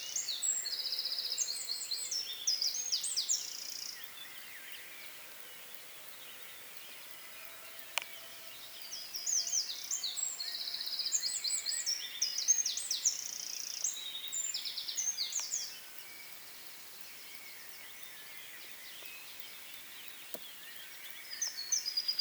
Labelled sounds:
Eurasian Wren (Troglodytes troglodytes)
- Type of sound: song